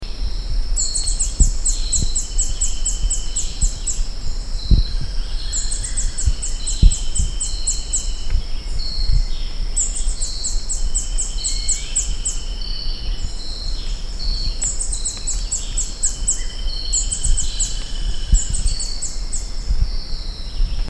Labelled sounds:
Rufous-throated Sapphire (Hylocharis sapphirina)
- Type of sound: song
- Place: Porto Seguro, Bahia, Brazil
- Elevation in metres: 80
- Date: 2012-10-17 06:30
- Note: FNJV 29838 - Casa da Floresta